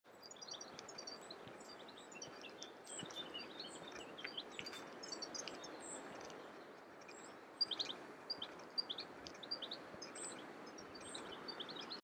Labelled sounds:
European Goldfinch (Carduelis carduelis)
- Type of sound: song
- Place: Maggia, Vallemaggia, Ticino, Switzerland
- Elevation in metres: 360
- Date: 2017-05-22 09:30